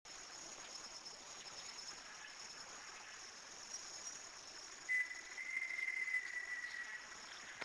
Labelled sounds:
Black-faced Antthrush (Formicarius analis)
- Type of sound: song
- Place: Chalalan Lodge, Madidi National Park, La Paz, Bolivia
- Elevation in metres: 370
- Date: 2010-08-03 16:30
- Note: originally uploaded as Little Tinamou